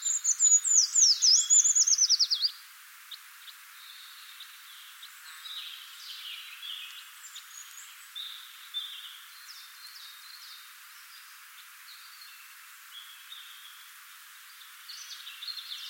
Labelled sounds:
Eurasian Treecreeper (Certhia familiaris)
- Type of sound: song